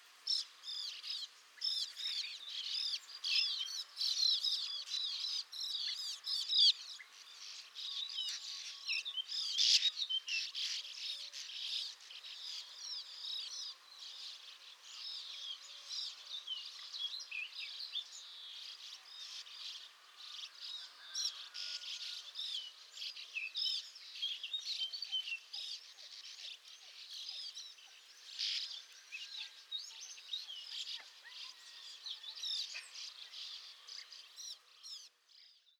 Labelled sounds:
Sand Martin (Riparia riparia)